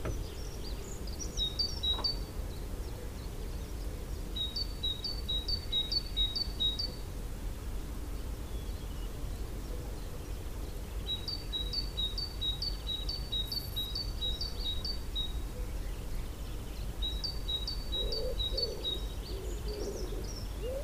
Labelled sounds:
Great Tit (Parus major)
- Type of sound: call
- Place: Roosendaal, Roosendaal, Noord-Brabant, Netherlands
- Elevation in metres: 10
- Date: 2020-04-19 08:35